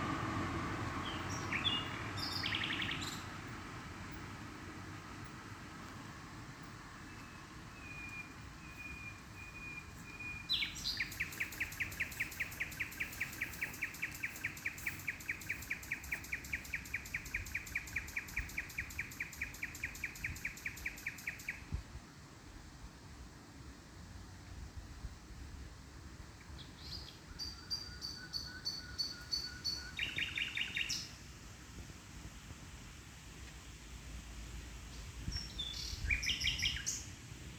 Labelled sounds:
Common Nightingale (Luscinia megarhynchos)
- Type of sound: song